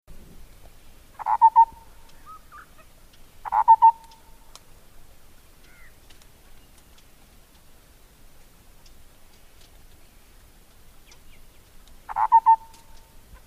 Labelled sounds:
Indian Scimitar Babbler (Pomatorhinus horsfieldii)
- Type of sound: call, song
- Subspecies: travancoreensis
- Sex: female, male
- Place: Tea Plantations near Munnar, Kerala, India
- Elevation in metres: 1500
- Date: 2006-02-11 07:30